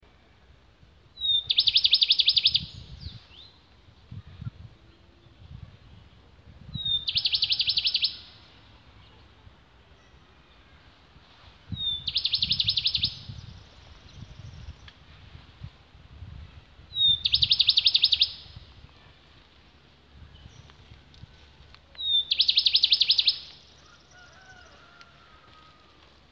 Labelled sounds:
Cinnamon Bracken Warbler (Bradypterus cinnamomeus)
- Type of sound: song
- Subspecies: cinnamomeus
- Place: Bathi Dam, Kiambu County, Kenya
- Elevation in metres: 2500
- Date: 2018-11-19 06:30